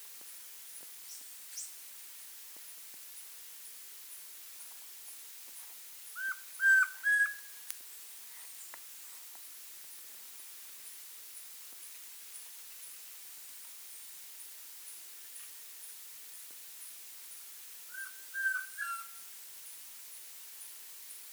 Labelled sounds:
Rusty-tinged Antpitta (Grallaria przewalskii)
- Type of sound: song